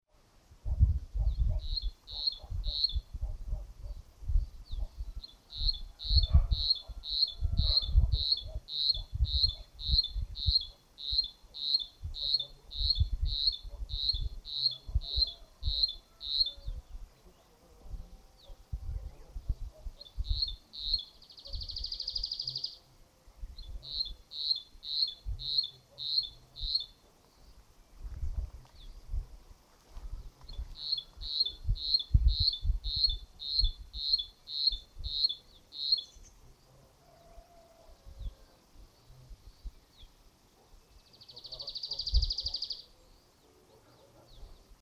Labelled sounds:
Russet Bush Warbler (Locustella mandelli)
- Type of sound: call
- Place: Lava, Darjeeling, West Bengal, India
- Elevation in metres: 2100
- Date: 2016-03-10 06:00